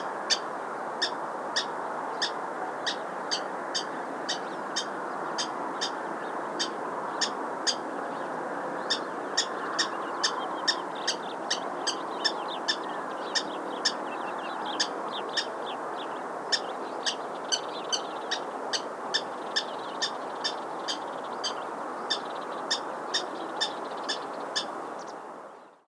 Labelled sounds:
Water Rail (Rallus aquaticus)
- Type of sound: call